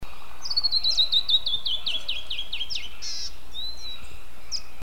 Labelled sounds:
Canyon Wren (Catherpes mexicanus)
- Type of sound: song
- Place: Comondu, Baja Sur, Mexico
- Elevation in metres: 200
- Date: 2007-03-17 06:45
- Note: different individual from other cut